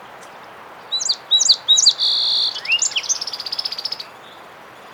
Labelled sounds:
Song Sparrow (Melospiza melodia)
- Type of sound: song
- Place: Biddeford Beach (East Point Sanctuary), York County, Maine, United States
- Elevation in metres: 10
- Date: 2017-06-07 10:32
- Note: Natural vocalization, bird was singing from a snag bush about 15 feet up. A Brown-headed Cowbird did it's rattle at the end of the Song Sparrow's song